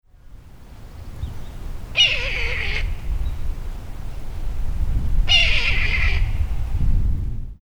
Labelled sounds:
Red-tailed Hawk (Buteo jamaicensis)
- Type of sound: call
- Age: adult
- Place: Orinda, Contra Costa County, California, United States
- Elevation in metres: 120
- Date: 2015-09-05 09:00
- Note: Flying over grassland